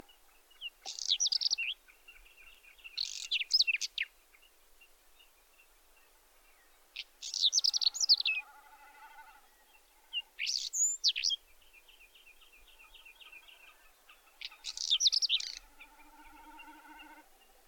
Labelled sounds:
Whinchat (Saxicola rubetra)
- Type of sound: song
- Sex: male
- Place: Lawki Swamp, Biebrzanski NP, Gmina Trzcianne (near Stójka), moniecki, podlaskie, Poland
- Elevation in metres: 100
- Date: 2019-04-28 13:27